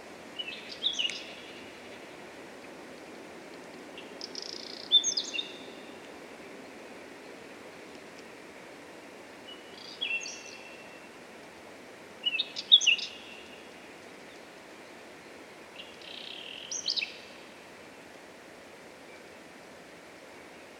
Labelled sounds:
Whinchat (Saxicola rubetra)
- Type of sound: song